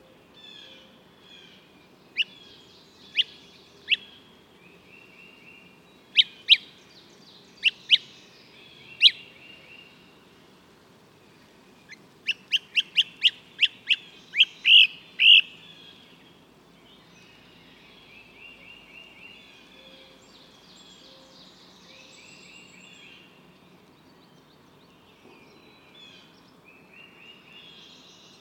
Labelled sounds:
Great Crested Flycatcher (Myiarchus crinitus)
- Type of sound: call
- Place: Cow Path Lane, Hollis, Hillsborough County, New Hampshire, United States
- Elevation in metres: 90
- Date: 2021-05-12 05:30